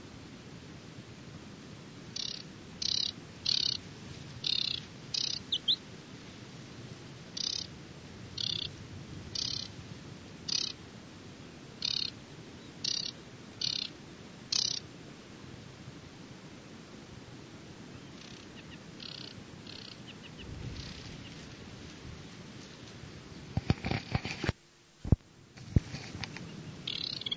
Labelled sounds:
Aquatic Warbler (Acrocephalus paludicola)
- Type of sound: song